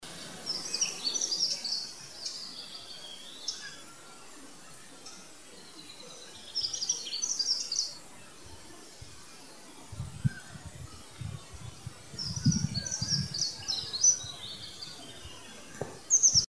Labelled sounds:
Dunnock (Prunella modularis)
- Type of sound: song
- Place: Halmstad, Halmstad, Halland County, Sweden
- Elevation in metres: 40
- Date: 2013-05-06 00:00
- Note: Recorden with iPhone 4 and noise reduced in Adobe Audition CS6